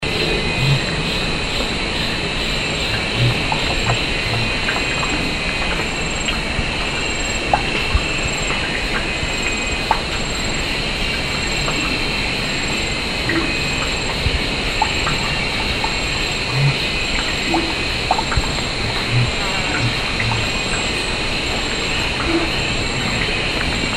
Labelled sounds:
Blue-billed Curassow (Crax alberti)
- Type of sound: song
- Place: RNA El Paujil, Serrania de las Quinchas, Santander, Colombia
- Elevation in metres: 300
- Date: 2007-02-03 07:50
- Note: Male. Very low pitch (100Hz), need good speakers or headphones to hear it